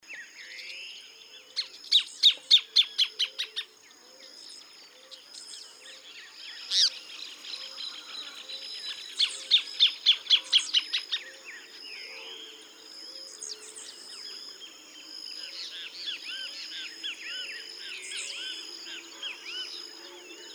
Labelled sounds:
Greater Thornbird (Phacellodomus ruber)
- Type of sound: song
- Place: Passo do Lontra, Pantanal de Miranda, MS, Brazil
- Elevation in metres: 90
- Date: 2000-01-14 06:54